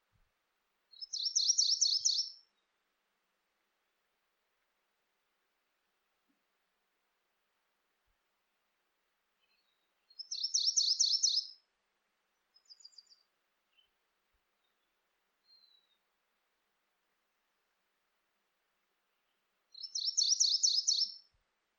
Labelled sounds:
MacGillivray's Warbler (Geothlypis tolmiei)
- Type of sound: song
- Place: Blue Creek Rd, Walla Walla County, Washington, United States
- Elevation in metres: 600
- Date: 2016-05-24 07:00